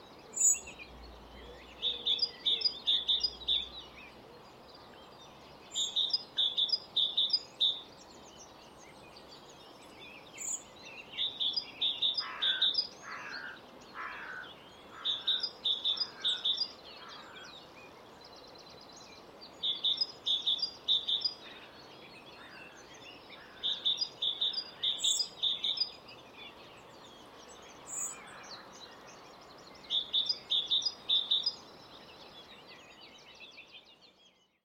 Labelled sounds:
Great Tit (Parus major)
- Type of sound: song